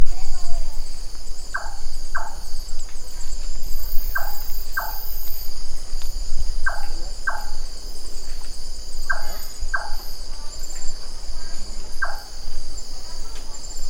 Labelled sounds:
Large-tailed Nightjar (Caprimulgus macrurus)
- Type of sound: call
- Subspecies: schlegelii
- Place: Mangroves near Badia, Sudest Island, Louisiade Archipelago, Papua New Guinea
- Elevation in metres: 0
- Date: 2012-11-25 21:30
- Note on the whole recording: Calling in Mangroves beside Badia/Tagula station